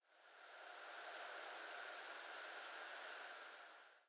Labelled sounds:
European Robin (Erithacus rubecula)
- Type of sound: flight call
- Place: Tychy Hetmańska (near Tychy), Tychy, śląskie, Poland
- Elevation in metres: 260
- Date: 2019-09-27 04:11
- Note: Nocturnal recording in the city, high pass filter 3000Hz 6 dB, ZOOM H1n